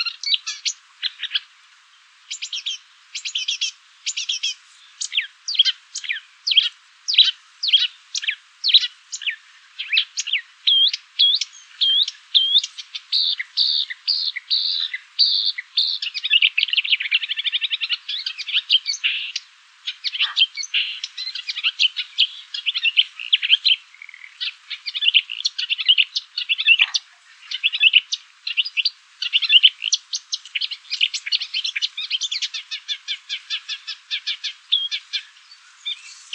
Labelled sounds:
Marsh Warbler (Acrocephalus palustris)
- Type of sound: song